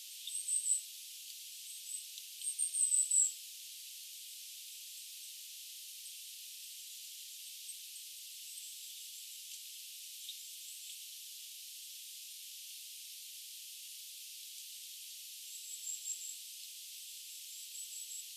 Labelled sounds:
Goldcrest (Regulus regulus)
- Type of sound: call